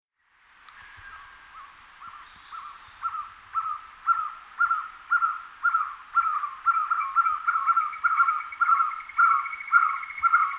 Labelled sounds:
Amazonian Trogon (Trogon ramonianus)